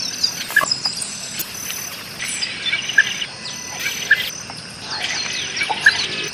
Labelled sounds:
Masked Duck (Nomonyx dominicus)
- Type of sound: alarm call
- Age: adult
- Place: Piscicultura - Goiânia, Goiânia, Goiás, Brazil
- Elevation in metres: 700
- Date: 2019-12-27 6:14